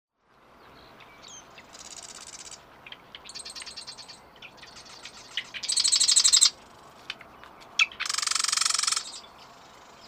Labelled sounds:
Marsh Wren (Cistothorus palustris)
- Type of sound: call, song
- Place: Finney Lake, Calipatria, Imperial County, California, United States
- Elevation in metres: -50
- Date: 2018-02-01 07:29